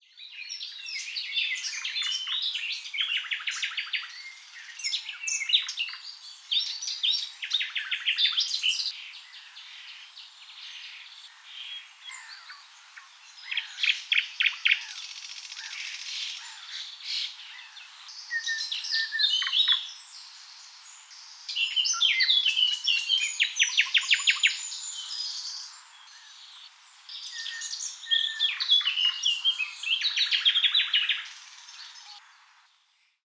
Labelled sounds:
Thrush Nightingale (Luscinia luscinia)
- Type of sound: song
- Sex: male
- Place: De Cocksdorp, Texel, Noord-Holland, Netherlands
- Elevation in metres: 0
- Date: 2020-06-08 09:30